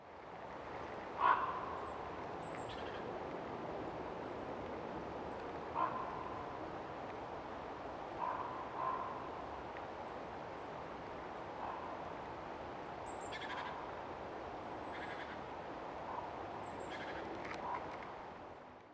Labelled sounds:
Northern Raven (Corvus corax)
- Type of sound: flight call
- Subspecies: corax
- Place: Mont Mourex, Gex, Ain, France
- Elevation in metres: 750
- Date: 2014-02-03 12:00
- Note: Two birds flying past